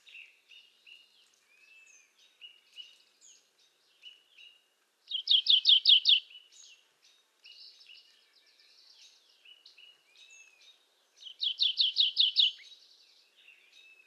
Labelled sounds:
Olive Warbler (Peucedramus taeniatus)
- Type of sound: song